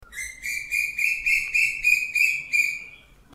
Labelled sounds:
Asian Koel (Eudynamys scolopaceus)
- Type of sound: call
- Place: Aldona, North Goa, Goa, India
- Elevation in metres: 0
- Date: 2012-04-15 16:58